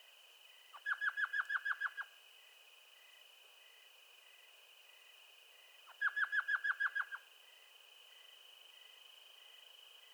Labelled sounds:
Elf Owl (Micrathene whitneyi)
- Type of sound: song